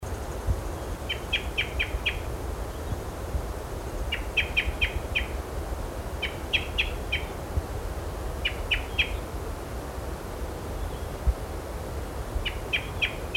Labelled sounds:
Glossy-black Thrush (Turdus serranus)
- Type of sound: call
- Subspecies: fuscobrunneus
- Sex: male
- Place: Zamora-Chinchipe: above Río Blanco, Ecuador
- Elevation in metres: 2580
- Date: 2006-03-18 18:25